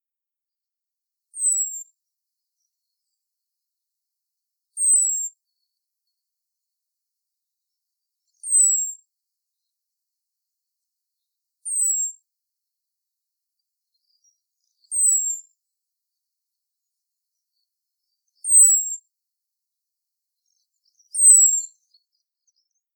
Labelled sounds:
Common Blackbird (Turdus merula)
- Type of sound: call
- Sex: male
- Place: Essen-Werden, Ruhrgebiet, Nordrhein-Westfalen, Germany
- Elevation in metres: 90
- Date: 2016-03-11 17:45